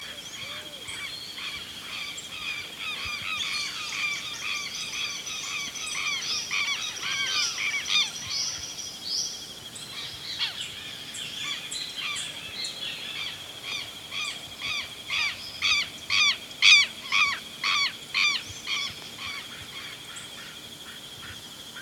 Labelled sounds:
Southern Lapwing (Vanellus chilensis)
- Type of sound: call
- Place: Carmo road, Rio de Janeiro, Brazil
- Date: 2004-07-28 06:00
- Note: ID certainty 100%. (Archiv. tape 325 side A track 28 seq. A)